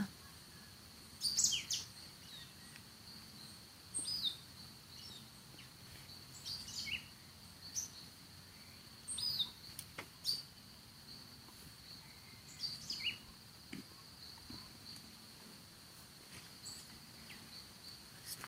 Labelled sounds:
White-lored Euphonia (Euphonia chrysopasta)
- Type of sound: song
- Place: Vereda San José, Villavicencio, Meta, CO, Colombia
- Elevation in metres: 550
- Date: 2019-05-04 09:02
- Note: En árbol de hojas secas ubicada en la parte media. En pareja